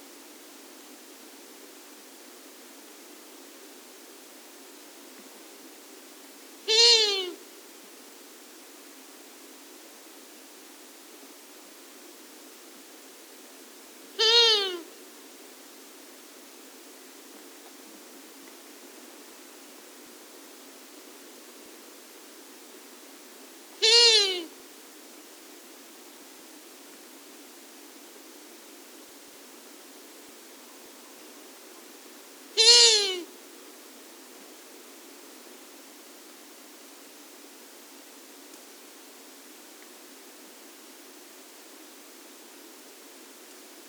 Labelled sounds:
Long-eared Owl (Asio otus)
- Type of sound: call